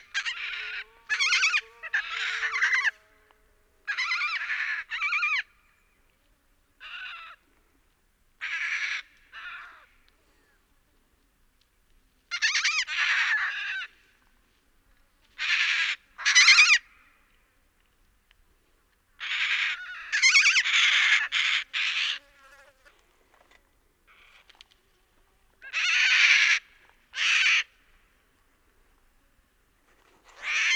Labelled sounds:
Major Mitchell's Cockatoo (Lophochroa leadbeateri)
- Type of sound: call